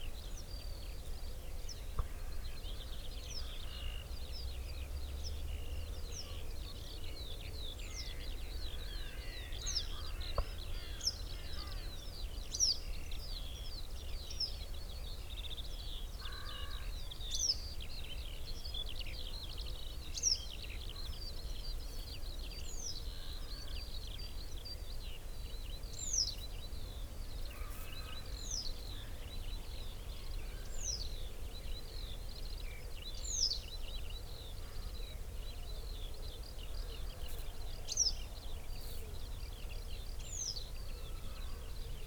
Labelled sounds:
Western Yellow Wagtail (Motacilla flava)
- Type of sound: call, flight call
- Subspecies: flavissima
- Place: Ryedale District, (near West Heslerton), North Yorkshire, England, United Kingdom
- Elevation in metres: 160
- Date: 2020-06-02 06:45